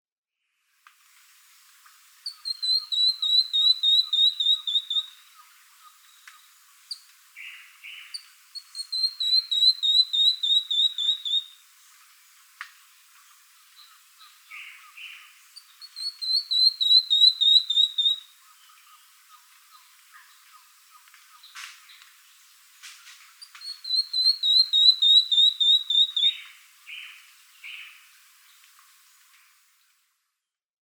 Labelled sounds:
Dusky Leaftosser (Sclerurus obscurior)
- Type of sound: song
- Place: Ubatuba-São Paulo, Brazil
- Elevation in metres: 15
- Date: 2011-01-05 10:00